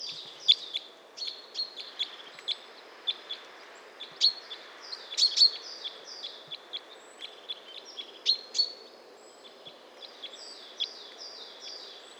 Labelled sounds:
Red Crossbill (Loxia curvirostra)
- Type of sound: flight call
- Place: Grande-Rivière Château, Jura, Bourgogne-Franche-Comté, France
- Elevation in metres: 1100
- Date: 2021-04-05 07:00